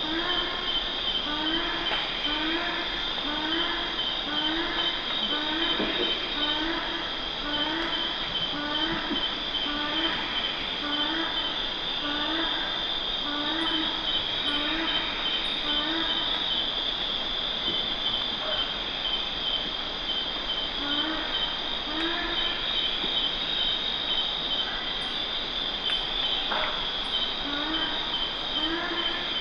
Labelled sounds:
Collared Brushturkey (Talegalla jobiensis)
- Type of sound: song